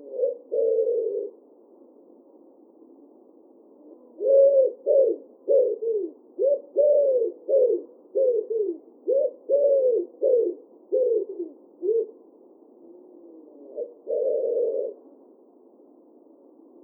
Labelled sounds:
Common Wood Pigeon (Columba palumbus)